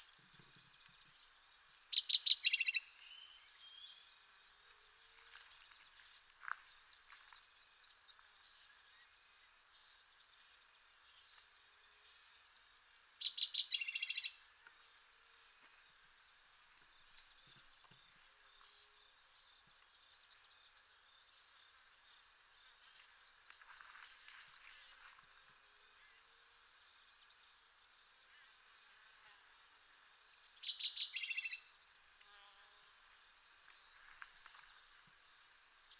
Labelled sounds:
Oaxaca Sparrow (Aimophila notosticta)
- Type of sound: song
- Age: adult
- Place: San Augustin Etla, camino al bosque, Mexico
- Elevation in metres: 1900
- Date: 2020-08-18 09:30